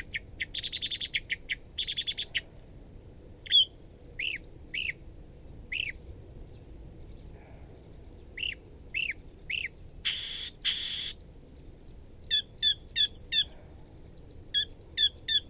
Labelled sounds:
Marsh Warbler (Acrocephalus palustris)
- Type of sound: song